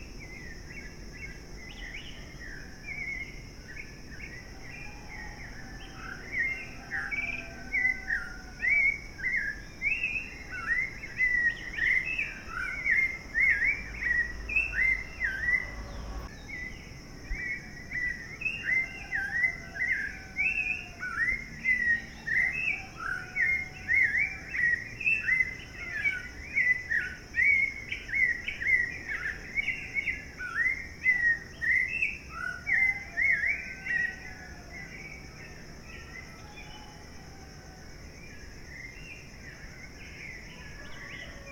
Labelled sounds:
Clay-colored Thrush (Turdus grayi)
- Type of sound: song